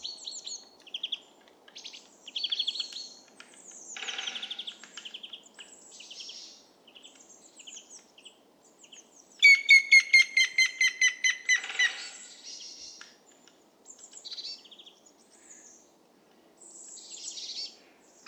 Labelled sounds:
Grey-headed Woodpecker (Picus canus)
- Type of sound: song